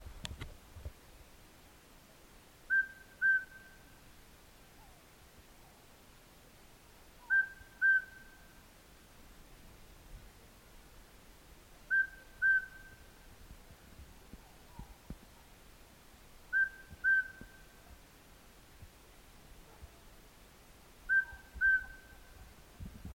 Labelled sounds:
Mountain Scops Owl (Otus spilocephalus)
- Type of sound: call
- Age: adult
- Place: latpanchar, Darjeeling, West Bengal, India
- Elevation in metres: 1100
- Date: 2020-02-27 19:30